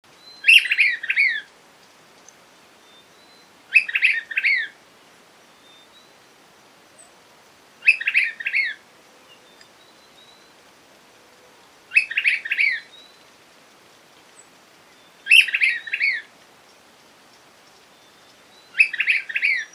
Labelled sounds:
Brown-crested Flycatcher (Myiarchus tyrannulus)
- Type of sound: song
- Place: Santa Rita do Novo Destino, Goiás, Chácara Jayrson, Brazil
- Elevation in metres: 500
- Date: 2018-02-12 06:08